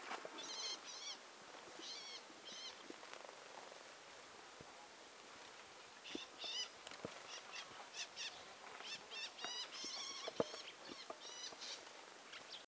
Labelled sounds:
Isabelline Shrike (Lanius isabellinus)
- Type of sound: call
- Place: Ikh Nart, Dalanjargalan, Dornogovi, Mongolia
- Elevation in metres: 1200
- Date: 2019-07-26 11:00